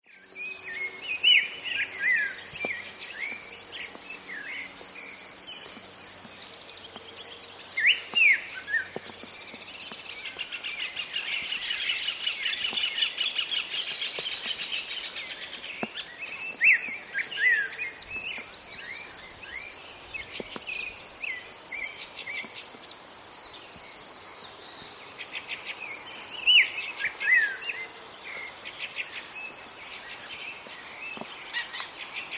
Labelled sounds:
Black-throated Grosbeak (Saltator fuliginosus)
- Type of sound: song
- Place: Campo Mourão, estado do Paraná., Brazil
- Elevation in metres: 500
- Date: 2017-11-28 10:30